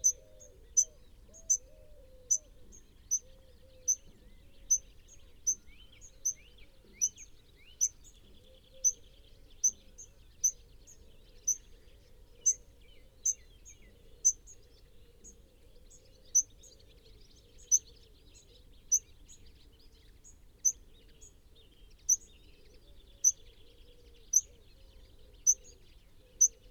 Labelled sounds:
Dunnock (Prunella modularis)
- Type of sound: call